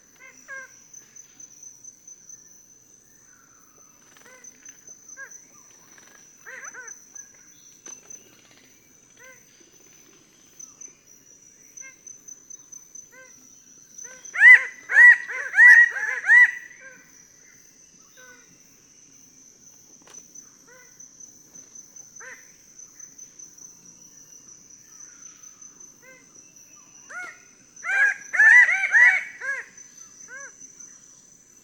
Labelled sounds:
Red Bird-of-paradise (Paradisaea rubra)
- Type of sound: song